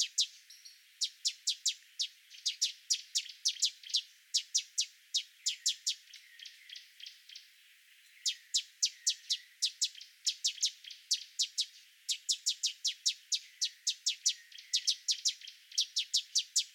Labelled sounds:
Northern Double-collared Sunbird (Cinnyris reichenowi)
- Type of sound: call